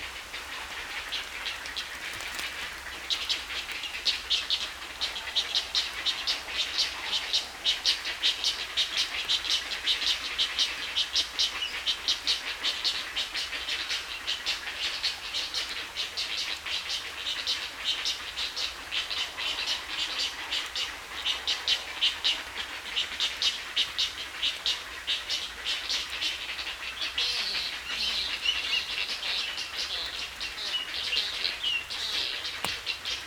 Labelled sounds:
Grey Heron (Ardea cinerea)